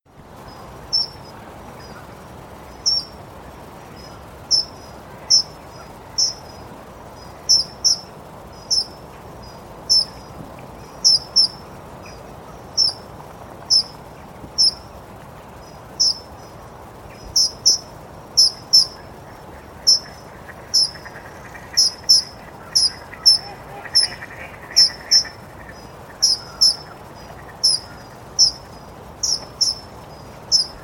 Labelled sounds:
Dunnock (Prunella modularis)
- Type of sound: call
- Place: Coombe Abbey Country park, Coventry, West Midlands, England, United Kingdom
- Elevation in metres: 80
- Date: 2020-10-15 14:21
- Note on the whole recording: Unidentified bird at 00:46.120